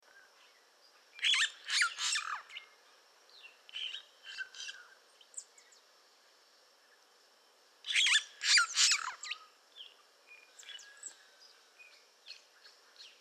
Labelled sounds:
Yellow-rumped Cacique (Cacicus cela)
- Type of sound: call, imitation, song
- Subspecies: cela
- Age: adult
- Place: Barba Azul Nature Reserve, Beni, Bolivia
- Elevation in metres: 150
- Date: 2021-11-14 12:22
- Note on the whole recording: vocalizations from a few around a small colony